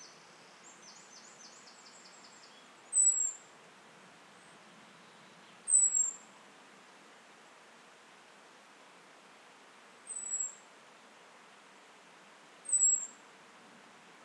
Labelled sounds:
European Robin (Erithacus rubecula)
- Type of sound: alarm call